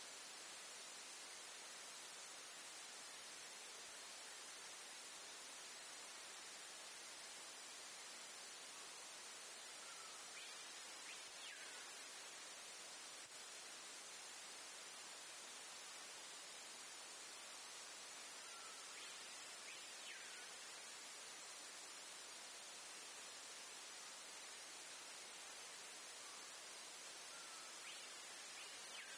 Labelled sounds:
Screaming Piha (Lipaugus vociferans)
- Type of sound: song